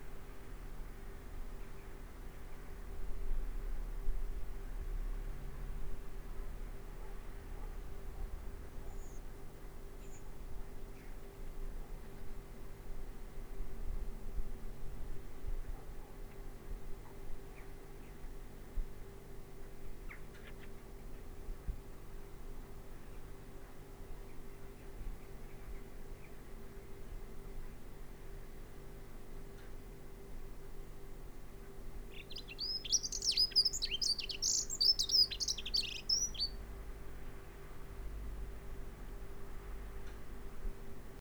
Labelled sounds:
Dunnock (Prunella modularis)
- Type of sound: song